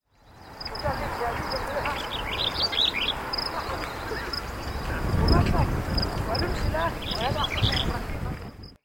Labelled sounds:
Arabian Warbler (Curruca leucomelaena)
- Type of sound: song
- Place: Dhofar, Tawi Atayr, Oman
- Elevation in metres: 600
- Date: 2014-11-07 17:04